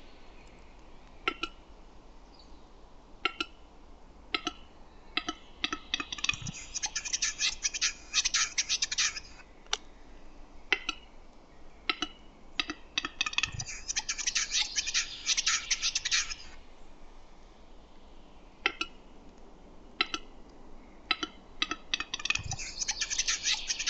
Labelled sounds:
Western Capercaillie (Tetrao urogallus)